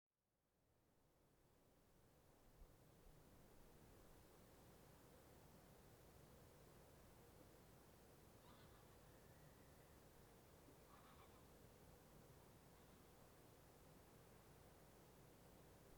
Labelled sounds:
Western Barn Owl (Tyto alba)
- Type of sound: call
- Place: Rùm, Highland Council, Scotland, United Kingdom
- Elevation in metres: 10
- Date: 2022-04-22 00:09